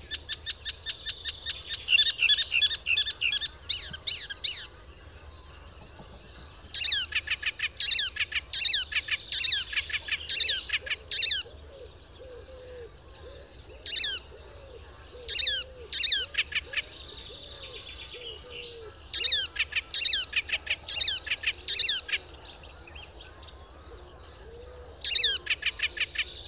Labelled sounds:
Icterine Warbler (Hippolais icterina)
- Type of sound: song